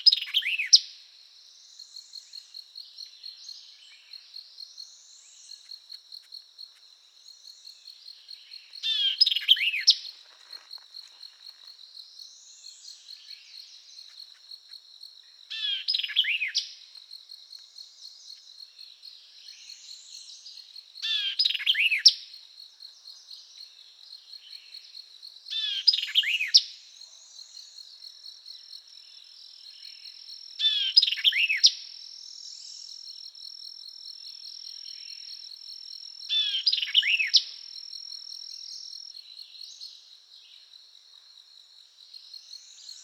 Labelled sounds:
White-eyed Vireo (Vireo griseus)
- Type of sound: vesper song